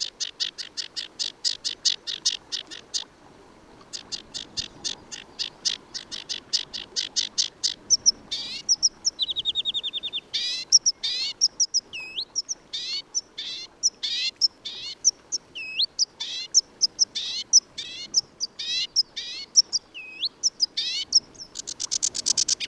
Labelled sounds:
Sedge Warbler (Acrocephalus schoenobaenus)
- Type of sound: song